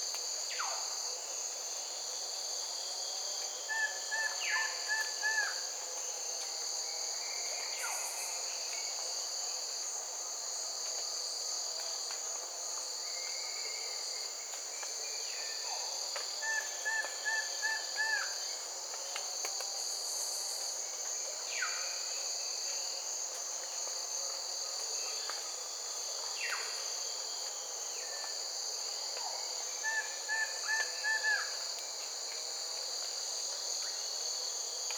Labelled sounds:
Plain-winged Antshrike (Thamnophilus schistaceus)
- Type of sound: song